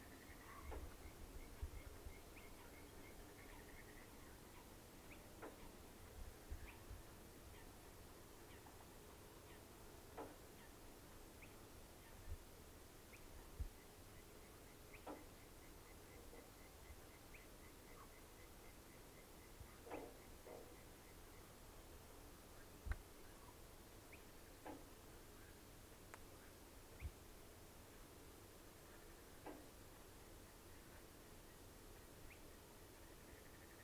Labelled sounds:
Spotted Crake (Porzana porzana)
- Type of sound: song